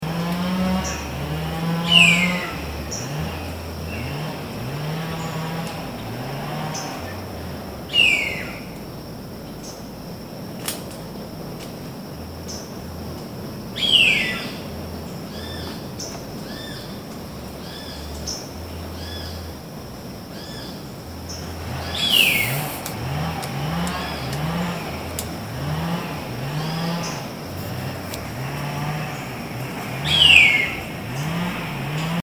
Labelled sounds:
Crane Hawk (Geranospiza caerulescens)
- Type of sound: call
- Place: ANP Barra de Santiago, El Salvador
- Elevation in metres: 10
- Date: 2016-11-15 12:30